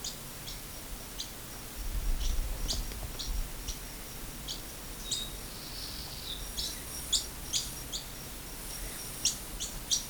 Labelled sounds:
Bahia Tyrannulet (Phylloscartes beckeri)
- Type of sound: call